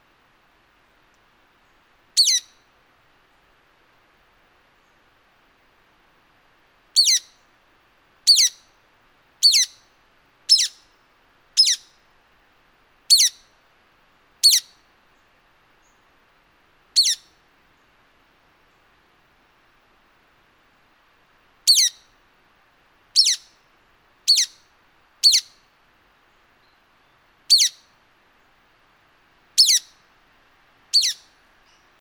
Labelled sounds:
Golden-bellied Flycatcher (Myiodynastes hemichrysus)
- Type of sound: call